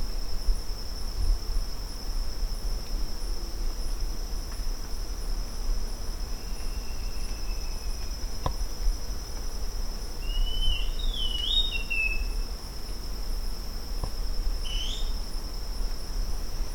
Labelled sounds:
Foothill Schiffornis (Schiffornis aenea)
- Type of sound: song